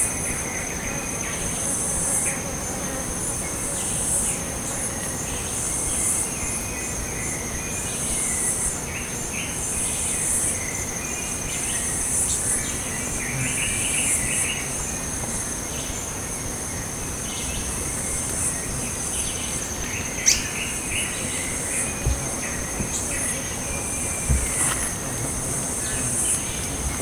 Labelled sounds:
White-throated Spadebill (Platyrinchus mystaceus)
- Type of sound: call